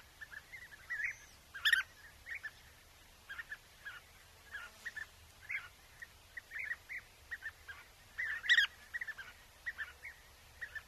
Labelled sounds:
European Bee-eater (Merops apiaster)